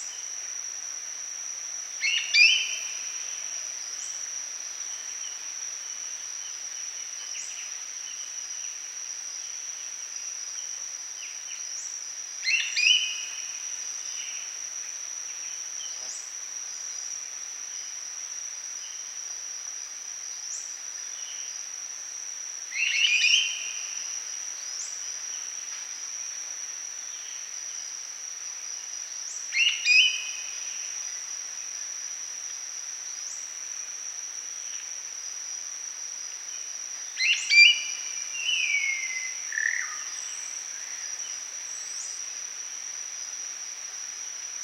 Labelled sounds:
Piping Crow (Corvus typicus)
- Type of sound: call